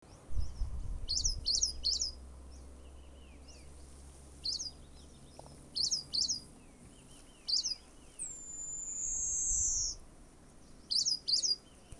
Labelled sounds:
Hume's Leaf Warbler (Phylloscopus humei)
- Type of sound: call, song
- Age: adult
- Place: Hubei, China
- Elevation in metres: 2400
- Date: 2023-05-13 13:28